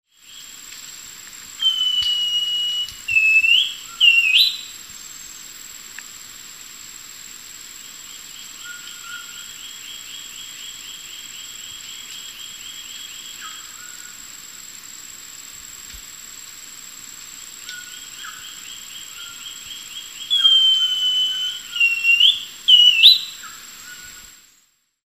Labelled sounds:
Brown-winged Schiffornis (Schiffornis turdina)
- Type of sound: song
- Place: Cristalino Jungle Lodge, MT, Brazil
- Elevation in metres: 250
- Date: 2006-06-11